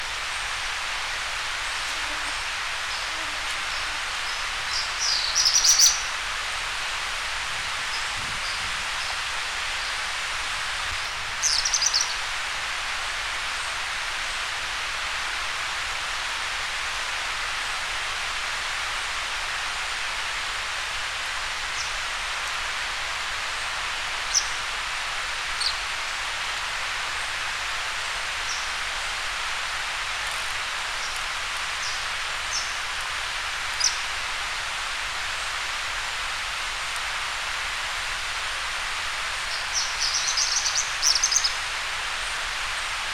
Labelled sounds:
Grey-rumped Swift (Chaetura cinereiventris)
- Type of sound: call
- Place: Ministerio road, Napo, Ecuador
- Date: 2006-02-15 15:00
- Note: ID certainty 90%. (Archiv. tape 192 side A track 25 seq. A)